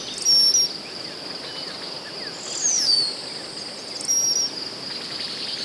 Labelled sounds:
Brown-headed Cowbird (Molothrus ater)
- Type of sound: call
- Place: Grey Cloud Dunes SNA, Washington, Minnesota, United States
- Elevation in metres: 220
- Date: 2011-06-18 05:52